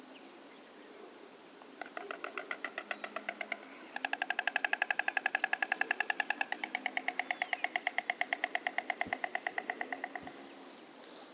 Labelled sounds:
White Stork (Ciconia ciconia)
- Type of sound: Bill clappering
- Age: adult
- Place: Ervedal, Avis, Portalegre, Portugal
- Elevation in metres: 200
- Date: 2024-01-09 10:30